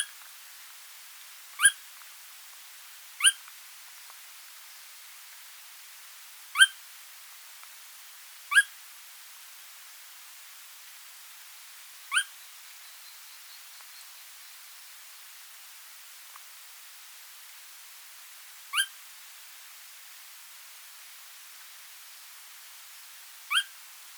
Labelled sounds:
Blackish Tapaculo (Scytalopus latrans)
- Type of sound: call